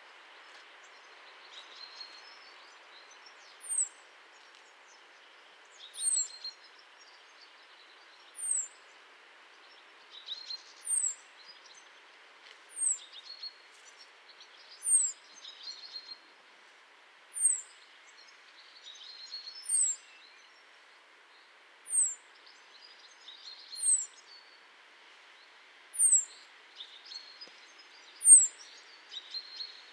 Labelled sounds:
Cirl Bunting (Emberiza cirlus)